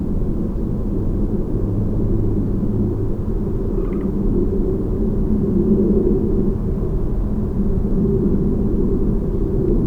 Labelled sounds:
Black-billed Cuckoo (Coccyzus erythropthalmus)
- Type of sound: nocturnal flight call
- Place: Elkins Park, PA, United States
- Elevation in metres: 60
- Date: 2014-09-16 10:28